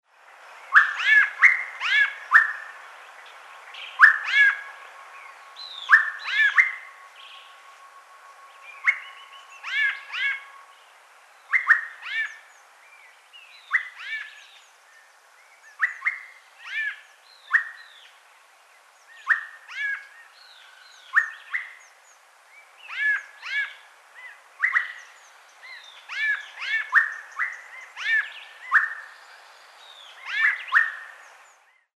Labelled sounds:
White-necked Thrush (Turdus albicollis)
- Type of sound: song
- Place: La Vencedora, Caaguazu, Paraguay
- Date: 2002-08-31